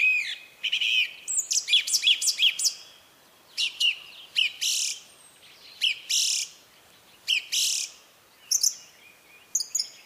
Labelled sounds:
Song Thrush (Turdus philomelos)
- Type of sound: song